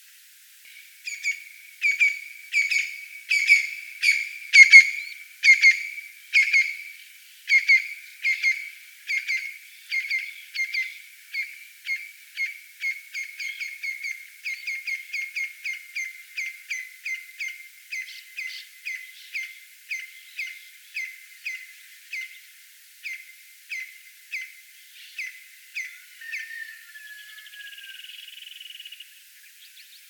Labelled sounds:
Campo Flicker (Colaptes campestris)
- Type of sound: flight call
- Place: José de la Quintana, Santa María, Córdoba, Argentina
- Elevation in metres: 500
- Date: 2023-07-29 09:00